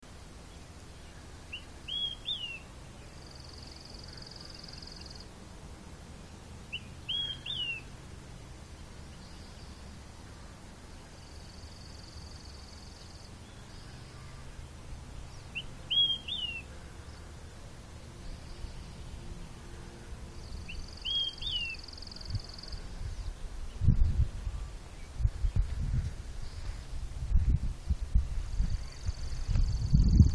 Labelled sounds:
Olive-sided Flycatcher (Contopus cooperi)
- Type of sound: call, song
- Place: Saanich (near Victoria), Capital, British Columbia, Canada
- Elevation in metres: 200
- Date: 2017-05-22 09:33